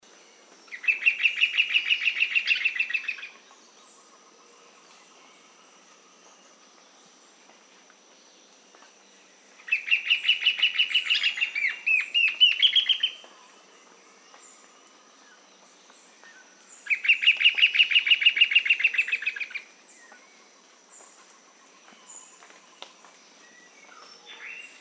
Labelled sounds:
Dusky Antbird (Cercomacroides tyrannina)
- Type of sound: song
- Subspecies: tyrannina
- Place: Rio Palenque, Patricia Pilar, Pichincha, Ecuador
- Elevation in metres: 250
- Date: 2001-07-30 06:45